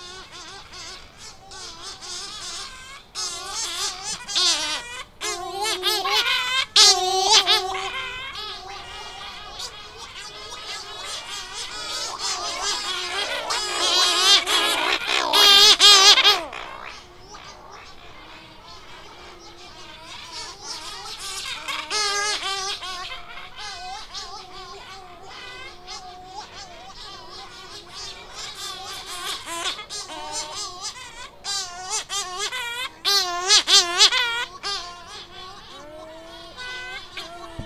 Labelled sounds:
Cory's Shearwater (Calonectris borealis)